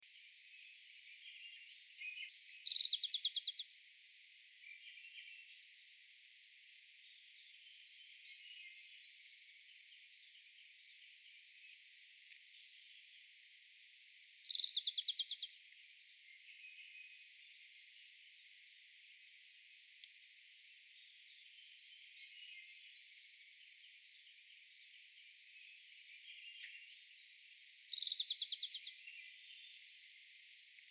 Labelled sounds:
Orange-crowned Warbler (Leiothlypis celata)
- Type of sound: song
- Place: Valemount (general), British Columbia, Canada
- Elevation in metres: 800
- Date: 2014-06-08 18:30